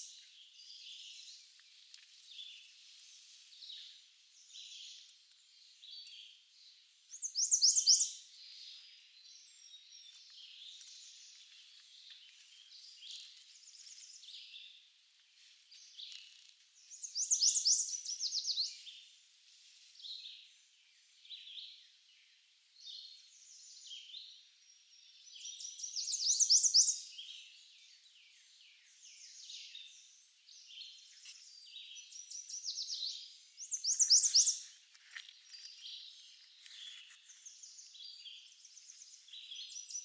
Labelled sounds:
American Redstart (Setophaga ruticilla)
- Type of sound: song